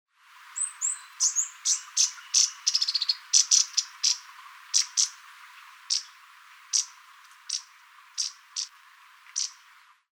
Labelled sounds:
Purple-crowned Fairywren (Malurus coronatus)
- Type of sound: call
- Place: Mornington Wildlife Sanctuary, Australia
- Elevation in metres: 200
- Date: 2012-05-15 09:00